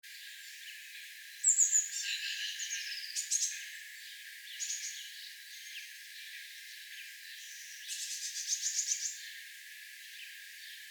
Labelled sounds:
Eurasian Blue Tit (Cyanistes caeruleus)
- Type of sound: call
- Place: Kiten, Primorsko, Burgas, Bulgaria
- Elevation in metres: 10
- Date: 2016-07-10 09:00